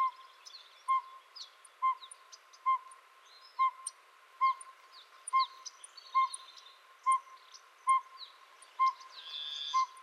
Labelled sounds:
Northern Pygmy Owl (Glaucidium californicum)
- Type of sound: song